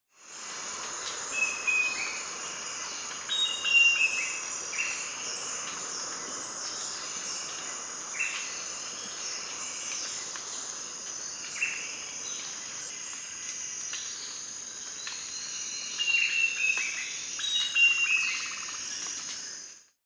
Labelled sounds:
Cinnamon Woodpecker (Celeus loricatus)
- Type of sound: call
- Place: Plantation trail, Panama
- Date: 2015-02-21 6:00